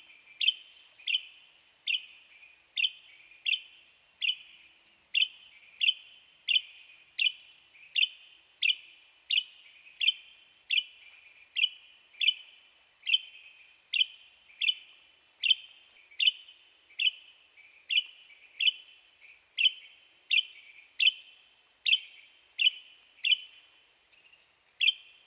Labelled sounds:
Carolina Wren (Thryothorus ludovicianus)
- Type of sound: call